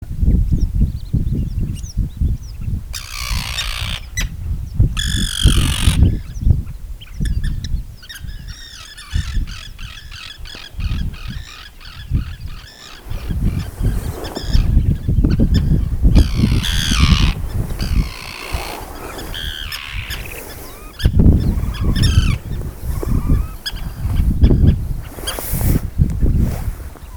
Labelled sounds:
Common Tern (Sterna hirundo)
- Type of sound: flight call
- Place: Zhalagash District, Kyzylorda Province, Kazakhstan
- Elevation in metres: 100
- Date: 2014-05-01 05:30